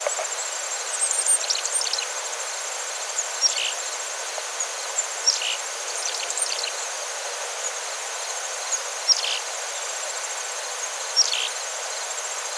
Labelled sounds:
Black-capped Chickadee (Poecile atricapillus)
- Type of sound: call, chick-a-dee, gurgle, seet
- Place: Sandy Hook, Monmouth Co., NJ, United States
- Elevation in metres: 0
- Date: 2020-09-25 08:00